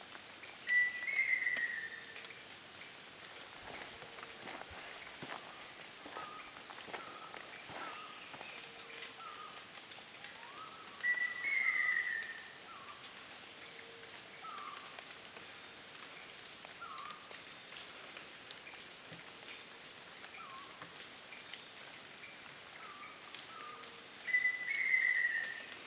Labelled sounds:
Black-faced Antthrush (Formicarius analis)
- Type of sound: call, song
- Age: adult
- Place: Cidelândia, Reserva da Suzano, Maranhão: BR, Brazil
- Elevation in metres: 320
- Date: 2022-12-03 7:57
- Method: in the hand